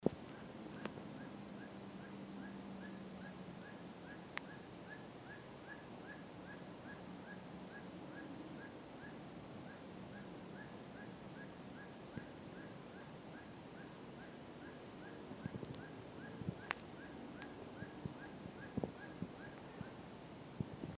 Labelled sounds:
Blue-throated Toucanet (Aulacorhynchus caeruleogularis)
- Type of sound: song
- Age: adult
- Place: Madre Verde, Senderos principales, Provincia de Alajuela, Costa Rica
- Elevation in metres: 1200
- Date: 2020-03-14 17:00